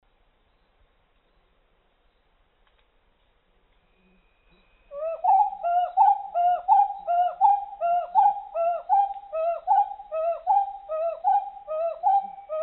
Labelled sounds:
Marbled Wood Quail (Odontophorus gujanensis)
- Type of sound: call, song
- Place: Carajás National Park - Parauapebas - Pará - Brasíl, Brazil
- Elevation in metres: 550
- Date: 2017-05-12 19:30